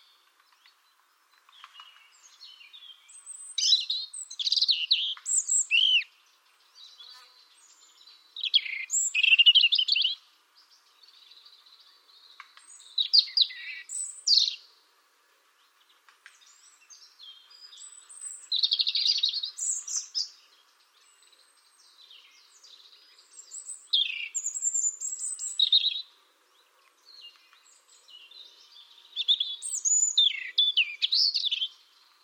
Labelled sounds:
European Robin (Erithacus rubecula)
- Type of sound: song